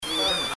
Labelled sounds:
Northern Lapwing (Vanellus vanellus)
- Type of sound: call
- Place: Kaziranga National Park, Sohola Beel, Assam, India
- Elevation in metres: 70
- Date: 2012-11-25 08:00
- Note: Several birds seen here along the edge of the beel